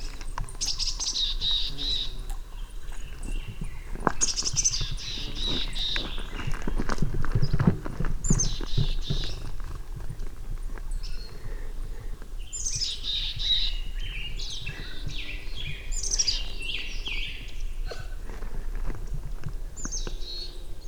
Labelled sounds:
Black-headed Grosbeak (Pheucticus melanocephalus)